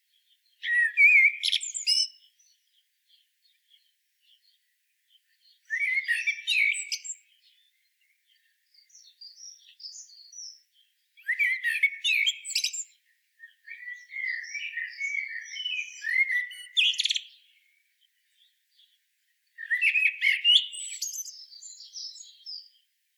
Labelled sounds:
Common Blackbird (Turdus merula)
- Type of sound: song